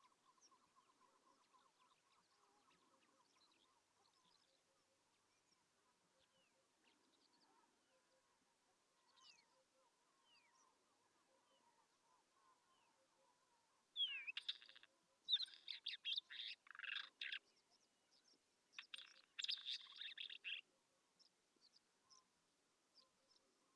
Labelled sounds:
Isabelline Wheatear (Oenanthe isabellina)
- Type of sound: song